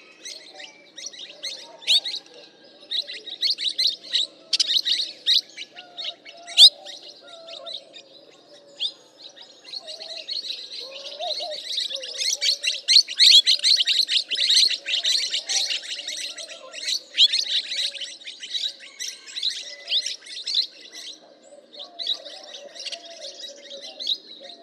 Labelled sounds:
White-winged Dove (Zenaida asiatica)